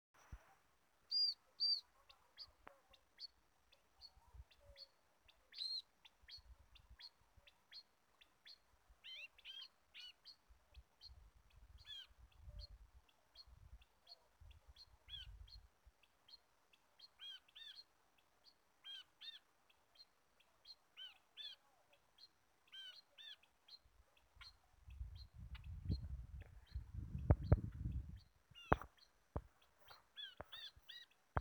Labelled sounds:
Red-faced Cisticola (Cisticola erythrops)
- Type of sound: call, song
- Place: kwakilusu, oloitoktok, Kenya
- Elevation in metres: 1400
- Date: 2019-03-27 18:36